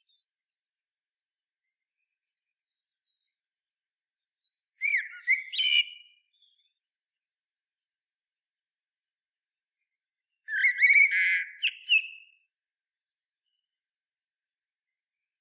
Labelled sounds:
Common Blackbird (Turdus merula)
- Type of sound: song